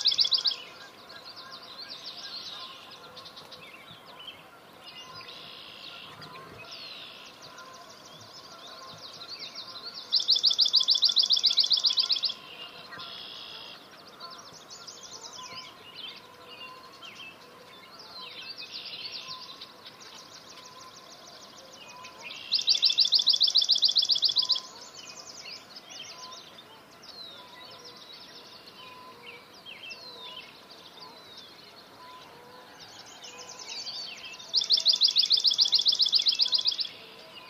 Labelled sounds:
Swamp Sparrow (Melospiza georgiana)
- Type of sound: song